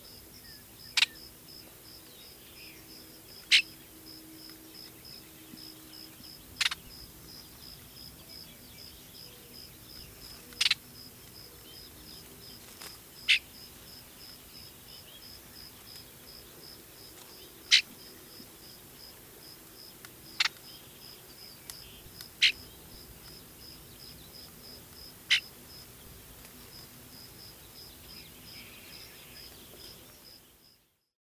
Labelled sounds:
Hooded Oriole (Icterus cucullatus)
- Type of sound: call